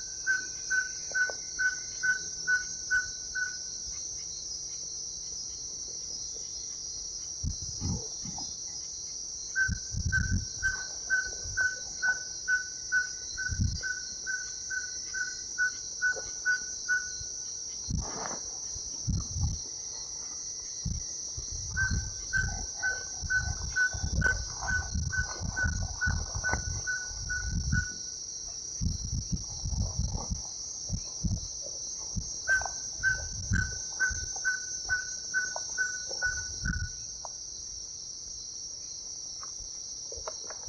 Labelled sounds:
Colima Pygmy Owl (Glaucidium palmarum)
- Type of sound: call